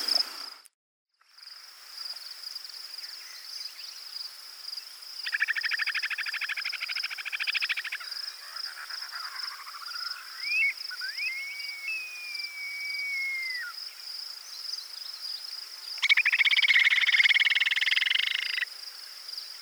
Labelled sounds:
Upland Sandpiper (Bartramia longicauda)